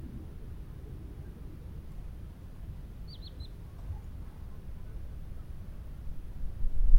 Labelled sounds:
Wood Sandpiper (Tringa glareola)
- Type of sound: flight call
- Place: Wellerlooi, Bergen, Hamert, Pikmeeuwenwater, Netherlands
- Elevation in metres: 30
- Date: 2023-08-18 8:45